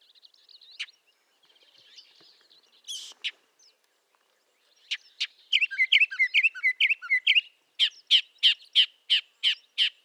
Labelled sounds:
Northern Mockingbird (Mimus polyglottos)